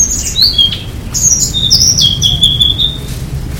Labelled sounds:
Hainan Blue Flycatcher (Cyornis hainanus)
- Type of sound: song
- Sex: male
- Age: adult
- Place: Hong Kong, China
- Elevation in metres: 200
- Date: 2022-04-30 10:30